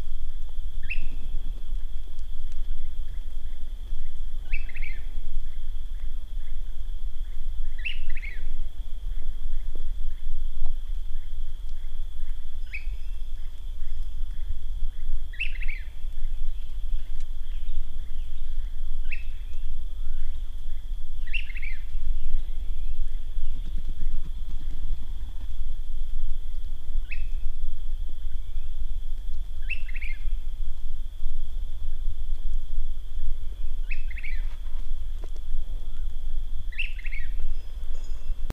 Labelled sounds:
Brown-crested Flycatcher (Myiarchus tyrannulus)
- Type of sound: dawn song